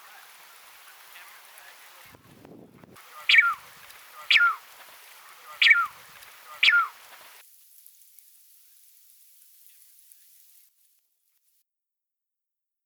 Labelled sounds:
Falkland Steamer Duck (Tachyeres brachypterus)
- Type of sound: call
- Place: West Point Island, Falkland Islands, United Kingdom
- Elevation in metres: 10
- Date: 2019-02-19 10:00